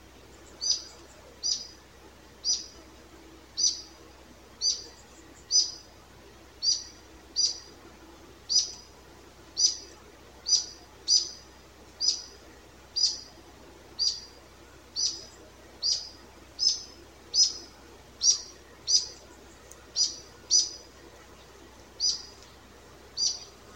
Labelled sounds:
Collared Flycatcher (Ficedula albicollis)
- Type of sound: alarm call
- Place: Jaruge, Općina Sikirevci, Brodsko-posavska županija, Croatia
- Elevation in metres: 80
- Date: 2021-08-14 18:00
- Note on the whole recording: riparian forest; migration